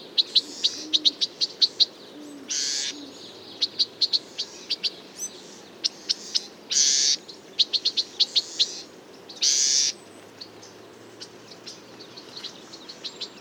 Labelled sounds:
Bewick's Wren (Thryomanes bewickii)
- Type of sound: call